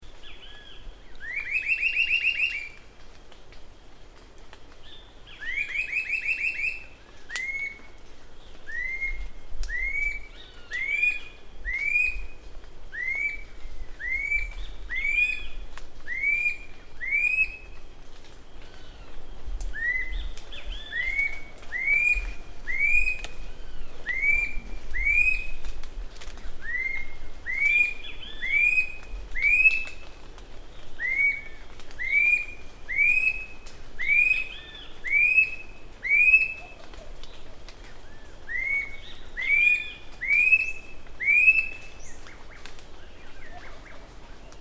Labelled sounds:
Grey-hooded Attila (Attila rufus)
- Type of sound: alarm call, song
- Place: Reserva Ecológica de Guapi Açu (REGUA), RJ, Brazil
- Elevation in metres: 30
- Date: 2014-08-06 06:30
- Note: Alarm calls and song from easily agitated bird along Brown Trail north of main wetlands